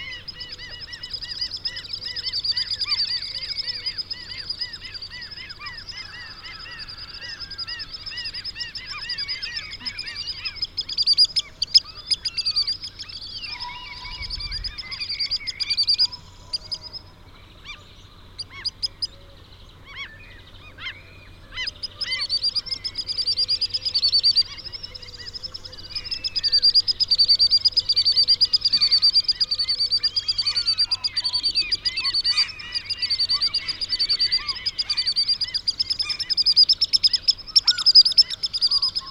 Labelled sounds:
Common Sandpiper (Actitis hypoleucos)